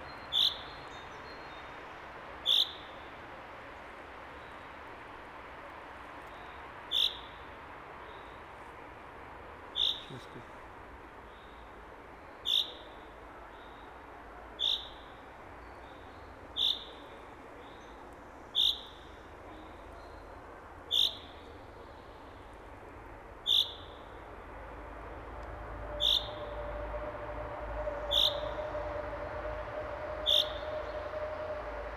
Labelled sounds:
Common Chaffinch (Fringilla coelebs)